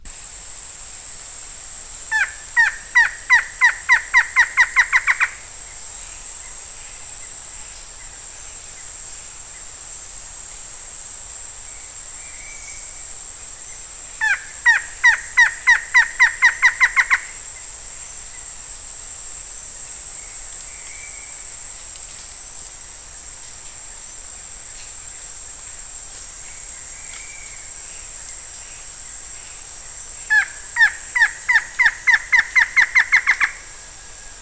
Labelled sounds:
Northern Slaty Antshrike (Thamnophilus punctatus)
- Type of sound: song
- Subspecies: punctatus
- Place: Lower Rio Caura area, Bolivar, Venezuela
- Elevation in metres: 50
- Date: 1993-11-03
- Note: ID certainty 100%. (Archiv. tape 6 side A track 14 seq. B)